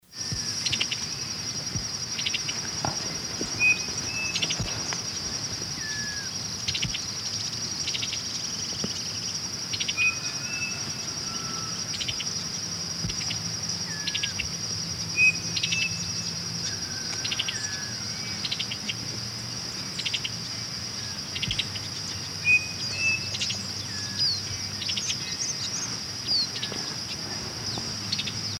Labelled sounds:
Summer Tanager (Piranga rubra)
- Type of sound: call
- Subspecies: rubra
- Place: AM Ecuador Azuay: upper Yunguilla Valley
- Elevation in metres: 1650
- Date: 1998-11-18